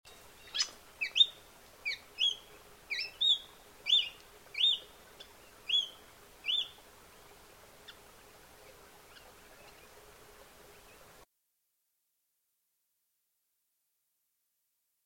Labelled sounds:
Dusky Gerygone (Gerygone tenebrosa)
- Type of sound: call, song
- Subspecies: tenebrosa
- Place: Crab Creek mangroves, Roebuck Bay, Western Australia, Australia
- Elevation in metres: 0
- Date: 2018-08-16 10:18
- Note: Mangrove forest; adult singing close to Little Crab Creek; sound of incoming tide audible. Recording amplified a touch